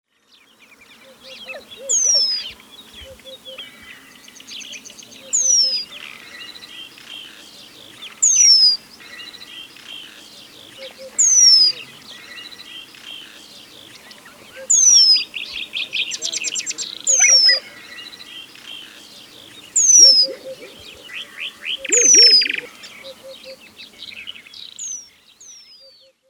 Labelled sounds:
White-crowned Penduline Tit (Remiz coronatus)
- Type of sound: song
- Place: Kokpek, Kazakhstan
- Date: 2004-05-13